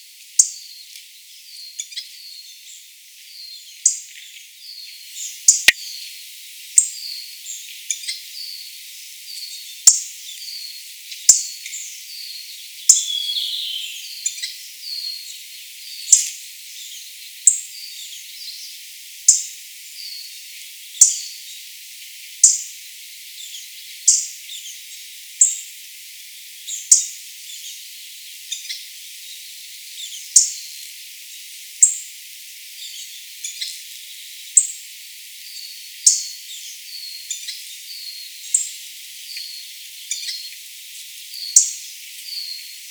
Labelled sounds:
Hawfinch (Coccothraustes coccothraustes)
- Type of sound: call
- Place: Tankhoy, ca 4 km east along road, wood walk_02, Kabansky District, Buryatiya Republits, Russia, Russian Federation
- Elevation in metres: 473
- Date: 2018-05-31 14:30